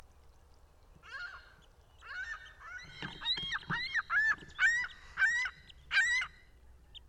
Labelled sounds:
Ring-billed Gull (Larus delawarensis)
- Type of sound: song
- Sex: male, uncertain
- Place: Topolobampo, Ahome, Sinaloa, Mexico
- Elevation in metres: 0
- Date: 2020-03-04 09:00